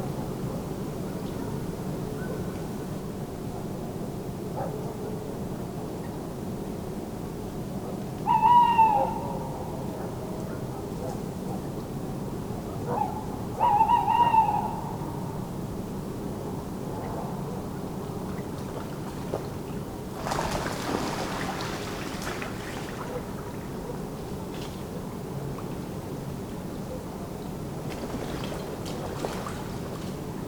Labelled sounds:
Tawny Owl (Strix aluco)